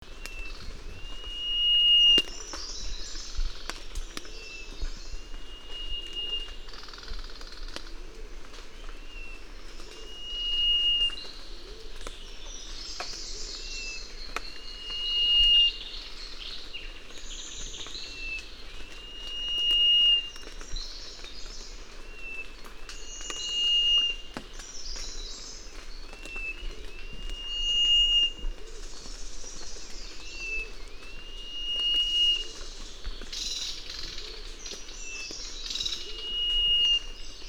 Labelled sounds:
Crossley's Vanga (Mystacornis crossleyi)
- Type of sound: song
- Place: Moramanga, Toamasina, Madagascar
- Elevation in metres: 1000
- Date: 2010-11-19 09:00